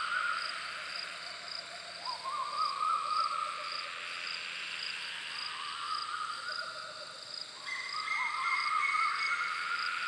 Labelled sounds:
Pacific Koel (Eudynamys orientalis)